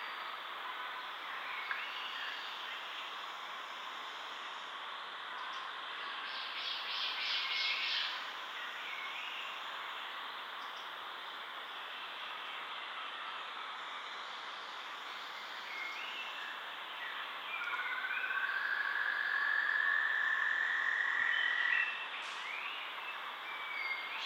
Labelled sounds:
Scaly-throated Honeyguide (Indicator variegatus)
- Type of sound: song